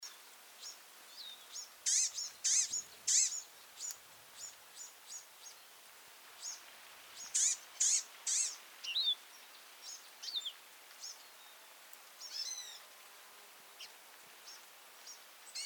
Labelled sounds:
Blue-grey Gnatcatcher (Polioptila caerulea)
- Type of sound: call
- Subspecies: amoenissima
- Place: Meling Ranch, Sierra San Pedro Martir, Baja California, Mexico
- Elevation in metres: 600
- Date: 2006-05-08